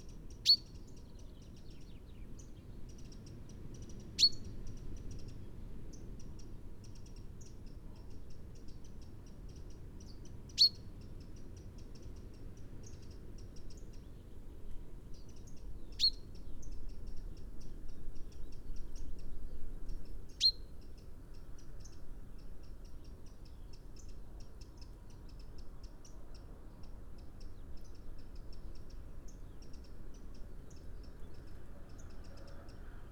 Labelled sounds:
Common Chaffinch (Fringilla coelebs)